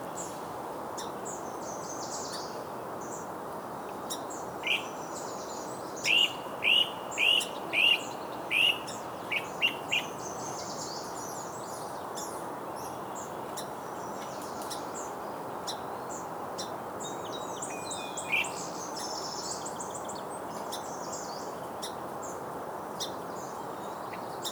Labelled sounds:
Great Crested Flycatcher (Myiarchus crinitus)
- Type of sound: song